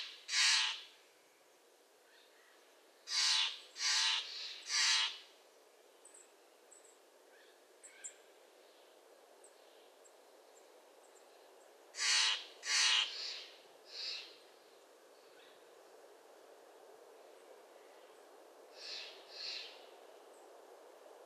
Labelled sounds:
Steller's Jay (Cyanocitta stelleri)
- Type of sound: call